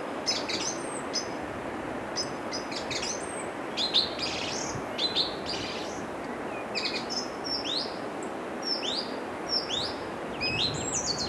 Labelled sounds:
Song Thrush (Turdus philomelos)
- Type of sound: song